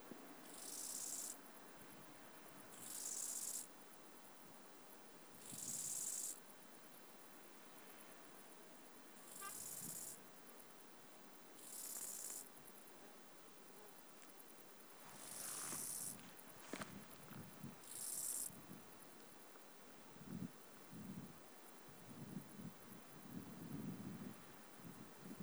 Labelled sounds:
Eisentraut's Bow-winged Grasshopper (Chorthippus eisentrauti)
- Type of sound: calling song